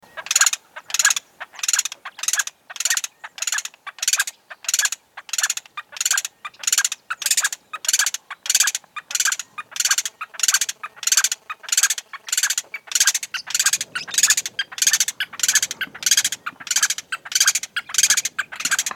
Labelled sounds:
Usambiro Barbet (Trachyphonus usambiro)
- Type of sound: song
- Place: Ndutu Safari Lodge, Ngorongoro, Arusha Region, Tanzania
- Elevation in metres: 1600
- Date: 2017-11-05 07:45
- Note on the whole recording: "Usambiro Barbet" Same (pair) as on XC429969. XC429970. Dried out river a couple of miles from the lodge with dense vegetation